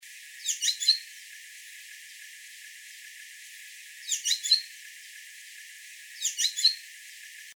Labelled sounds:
Carib Grackle (Quiscalus lugubris)
- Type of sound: call, song
- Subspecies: lugubris
- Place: Piscicola NY, Colombia
- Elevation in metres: 900
- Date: 2021-02-12 15:00